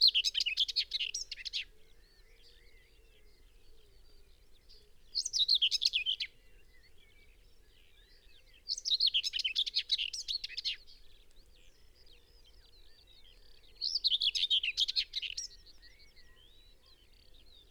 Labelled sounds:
Common Whitethroat (Curruca communis)
- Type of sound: song